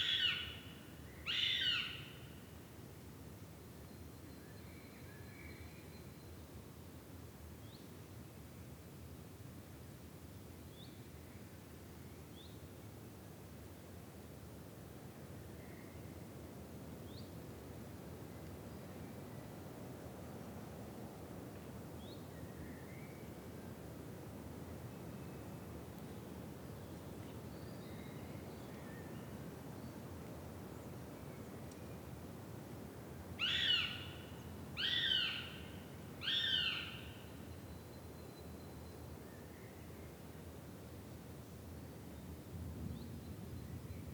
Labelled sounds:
Northern Goshawk (Accipiter gentilis)